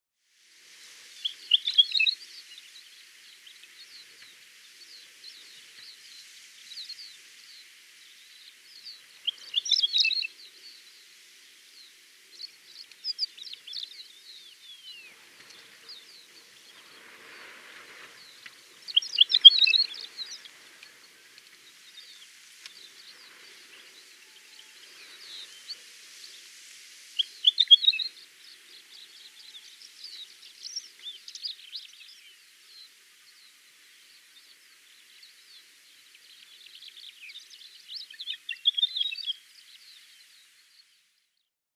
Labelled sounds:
Large-billed Lark (Galerida magnirostris)
- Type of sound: song
- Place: De Hoop Nature reserve, Western Cape, South Africa
- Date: 2017-09-27 17:00